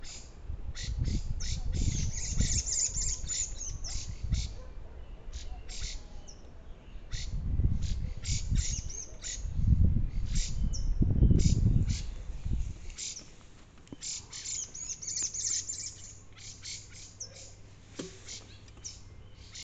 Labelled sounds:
Austral Thrush (Turdus falcklandii)
- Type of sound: alarm call
- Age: adult
- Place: Santo Domingo (near San Antonio), San Antonio, Valparaíso, Chile
- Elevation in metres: 70
- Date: 2022-12-07 17:00
- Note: Gritos emitidos por los Zorzales (Turdus falklandii) a detectar un Chuncho (Glaucidium nana). Suenan similares a un "kli kli kli kli" intenso